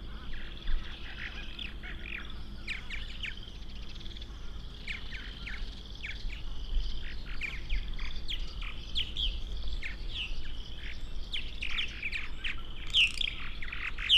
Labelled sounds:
Purple Martin (Progne subis)